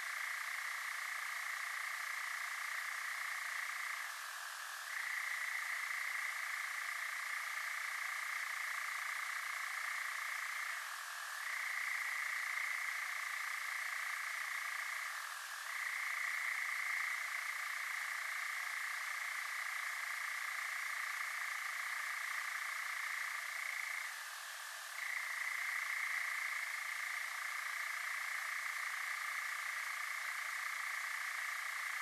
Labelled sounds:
European Nightjar (Caprimulgus europaeus)
- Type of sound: song